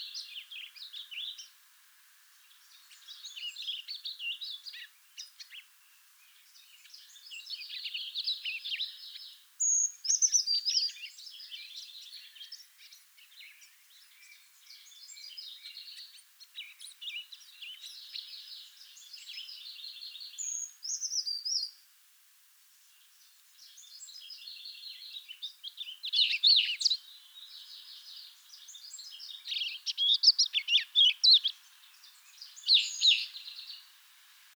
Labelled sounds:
Warbling Vireo (Vireo gilvus)
- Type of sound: subsong